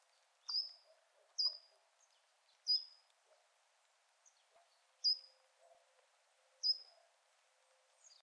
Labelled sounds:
Short-toed Treecreeper (Certhia brachydactyla)
- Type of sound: call
- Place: Dahme-Spreewald (near Heidesee), Brandenburg, Germany
- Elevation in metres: 40
- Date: 2021-01-31 09:05